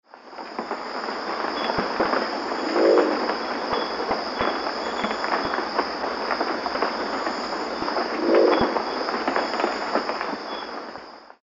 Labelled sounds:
Crested Owl (Lophostrix cristata)
- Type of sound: song
- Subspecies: wedeli
- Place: Esmeraldas: Agua Blanca, Río Chimbagal, Ecuador
- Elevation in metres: 100
- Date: 2001-05-24